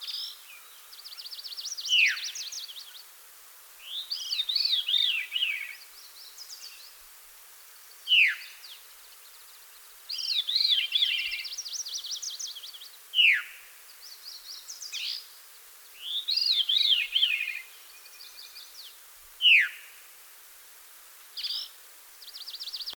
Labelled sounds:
Veery (Catharus fuscescens)